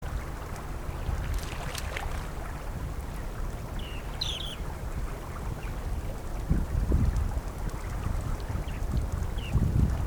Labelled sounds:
Dunlin (Calidris alpina)
- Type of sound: call, song
- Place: Mariinsko-Posadskiy rayon, Chuvashia, Russian Federation
- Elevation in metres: 50
- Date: 2017-05-23 21:30